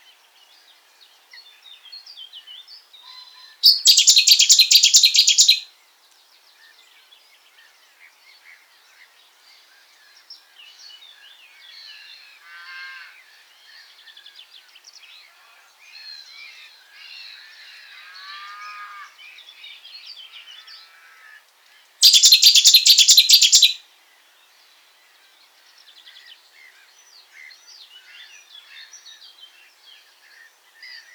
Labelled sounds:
Cetti's Warbler (Cettia cetti)
- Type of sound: song